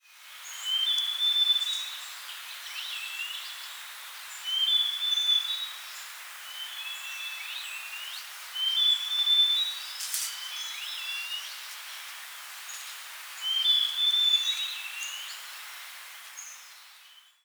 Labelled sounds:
Large Niltava (Niltava grandis)
- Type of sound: song
- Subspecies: grandis
- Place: Gaoligongshan National Nature Reserve, China
- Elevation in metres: 1800
- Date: 2017-12-26 08:00